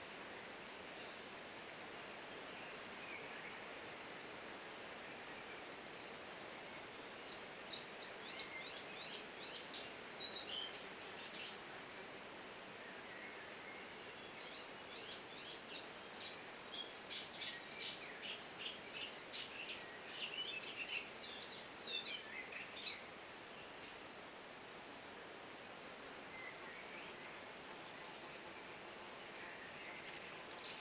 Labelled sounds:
Icterine Warbler (Hippolais icterina)
- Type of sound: song